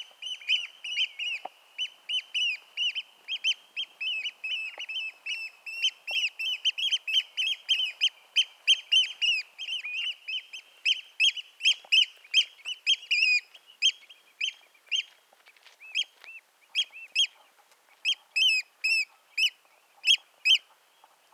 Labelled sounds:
Eurasian Oystercatcher (Haematopus ostralegus)